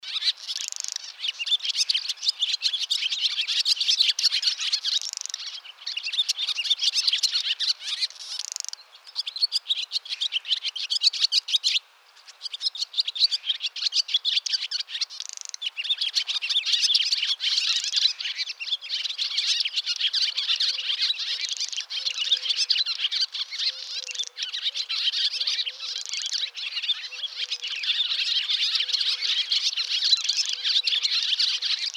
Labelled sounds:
Barn Swallow (Hirundo rustica)
- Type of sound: call
- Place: Til-Châtel, Côte-d'Or, Bourgogne Franche-Comté, France
- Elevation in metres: 260
- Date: 2016-08-14 10:00
- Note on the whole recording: Rassemblement d'une trentaine d'individus